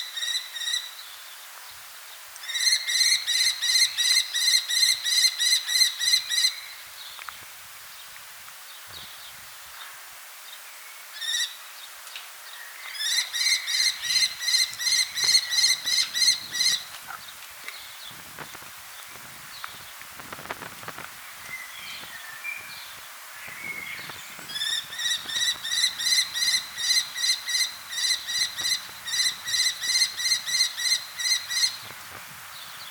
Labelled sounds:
Common Kestrel (Falco tinnunculus)
- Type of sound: begging call